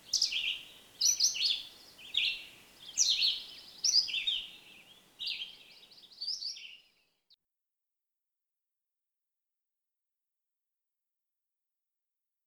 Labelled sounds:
Red-eyed Vireo (Vireo olivaceus)
- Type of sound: song